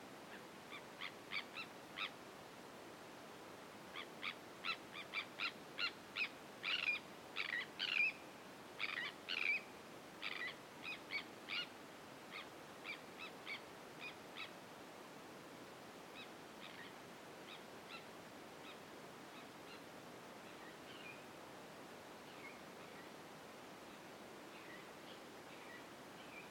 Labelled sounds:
Sandwich Tern (Thalasseus sandvicensis)
- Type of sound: nocturnal flight call
- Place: Great Britain (near Bangor), Gwynedd, Wales, United Kingdom
- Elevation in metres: 60
- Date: 2021-04-18 22:30
- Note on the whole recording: Crisp and clear